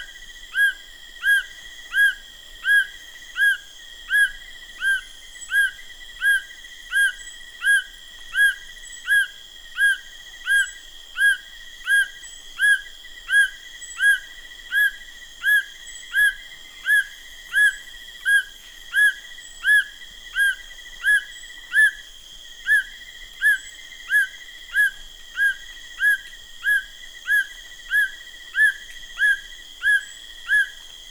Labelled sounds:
Black Bushbird (Neoctantes niger)
- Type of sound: song